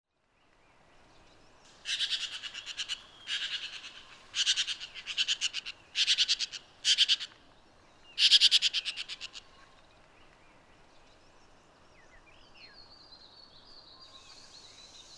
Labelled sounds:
Red-billed Blue Magpie (Urocissa erythroryncha)
- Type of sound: call
- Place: George Everest, Uttarakhand, India
- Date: 2019-04-17 10:23